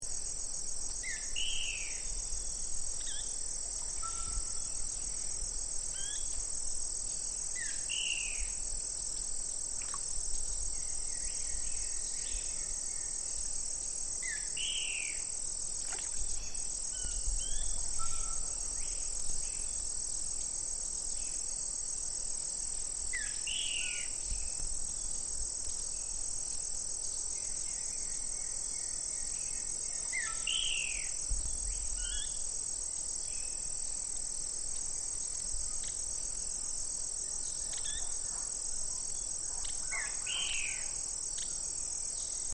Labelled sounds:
Riparian Antbird (Cercomacroides fuscicauda)
- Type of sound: song
- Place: Manu Learning Center, Madre de Dios, Peru
- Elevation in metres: 500
- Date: 2011-06-05 06:53